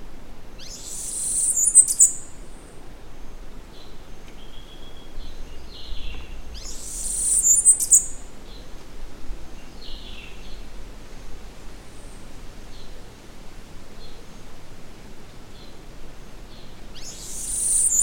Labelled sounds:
Bananaquit (Coereba flaveola)
- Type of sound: song